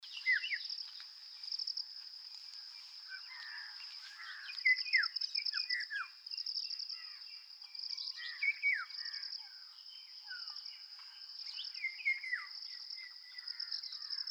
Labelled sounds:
Indian Golden Oriole (Oriolus kundoo)
- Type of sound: call
- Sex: female, male
- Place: Kilakottai, Dindigul, Tamil Nadu, India
- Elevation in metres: 320
- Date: 2014-11-01 07:00
- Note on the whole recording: Was the recording modified significantly? No Habitat: Scrub Jungle at the foothills of Sirumalai hills